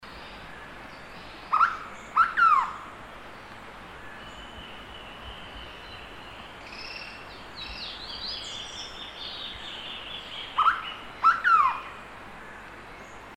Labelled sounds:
Hooded Berryeater (Carpornis cucullata)
- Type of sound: song
- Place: Fazenda caetes, nr Vargem Alta, Esperito Santo, Brazil
- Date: 2006-10-05 10:00